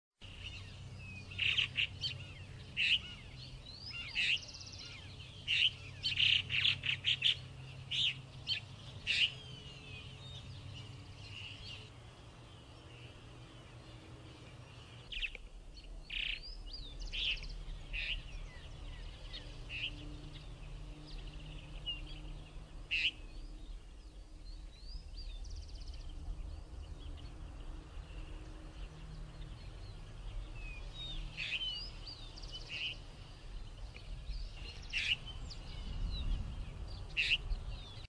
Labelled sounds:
Grey-breasted Martin (Progne chalybea)
- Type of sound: call, song
- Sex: female, male
- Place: Estancia La Candelaria, Lobos, Buenos Aires, Argentina
- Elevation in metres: 30
- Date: 1979-10-01 10:00
- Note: Calls of a martin pair, flying around the roof of the main building of the estancia, possibly looking for nest sites. Next day they were gone. A rare species in La Candelaria